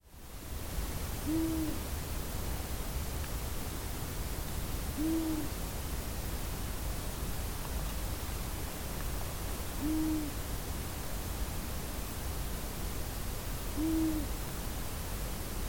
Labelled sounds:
Long-eared Owl (Asio otus)
- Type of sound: song
- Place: Ruotila, Kouvola, Kymenlaakso, Finland
- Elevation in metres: 30
- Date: 2020-02-20 19:20